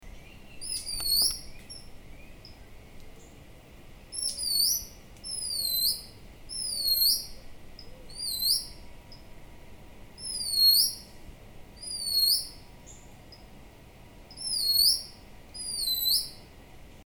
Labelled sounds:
Brazilian Laniisoma (Laniisoma elegans)
- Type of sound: song
- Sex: male
- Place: Cubatão, São Paulo, Brazil
- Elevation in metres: 220
- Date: 2015-06-16 09:00